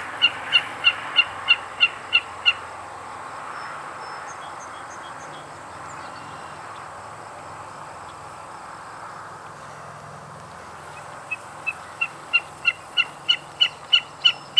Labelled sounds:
Wilson's Snipe (Gallinago delicata)